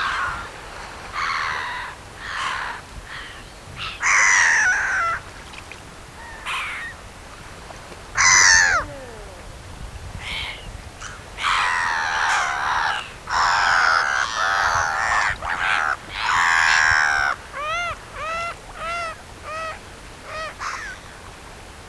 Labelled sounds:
Black-headed Gull (Chroicocephalus ridibundus)
- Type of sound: call